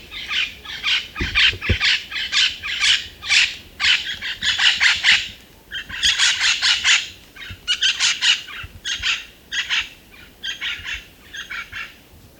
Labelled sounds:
Scaly-headed Parrot (Pionus maximiliani)
- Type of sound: call, flight call
- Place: Guarau, Peruibe, Sao Paulo, Brazil
- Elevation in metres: 10
- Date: 2018-07-12 08:00